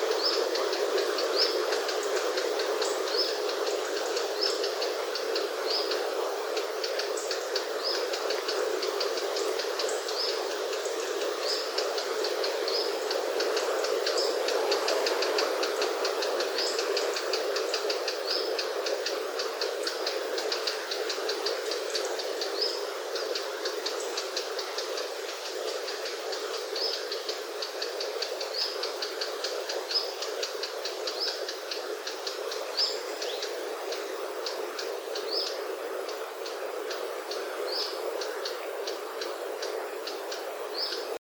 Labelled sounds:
Common Chiffchaff (Phylloscopus collybita)
- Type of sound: call